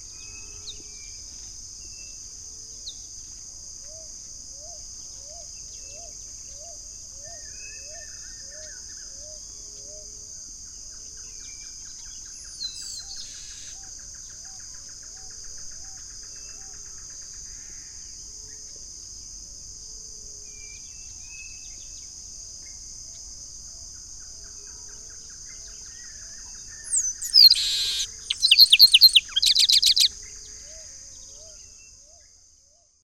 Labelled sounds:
Chestnut-capped Blackbird (Chrysomus ruficapillus)
- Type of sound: song